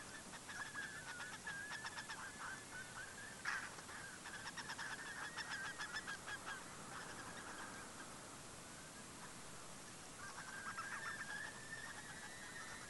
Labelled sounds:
Eurasian Whimbrel (Numenius phaeopus)
- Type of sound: chatter